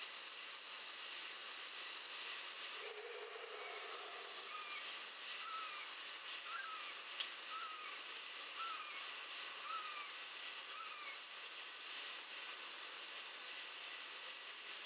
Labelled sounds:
Great Spotted Cuckoo (Clamator glandarius)
- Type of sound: nocturnal flight call
- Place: Plaça Vila VNG - Catalunya, Spain
- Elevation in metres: 20
- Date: 2023-03-13 01:45